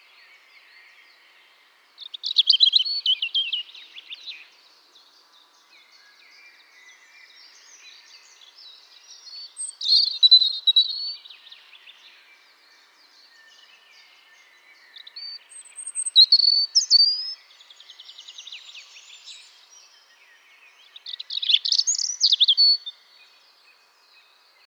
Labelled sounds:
European Robin (Erithacus rubecula)
- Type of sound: song